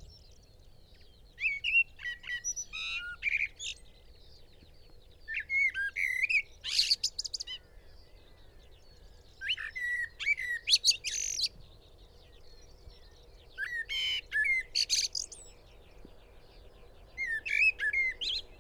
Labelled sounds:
Common Blackbird (Turdus merula)
- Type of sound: song